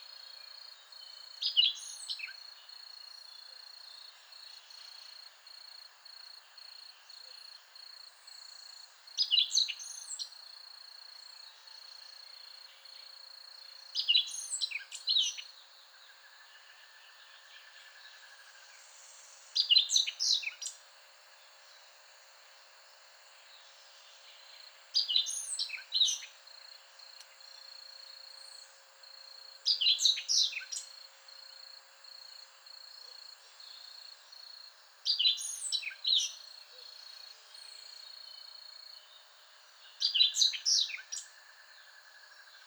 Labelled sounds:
Orange-billed Nightingale-Thrush (Catharus aurantiirostris)
- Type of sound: song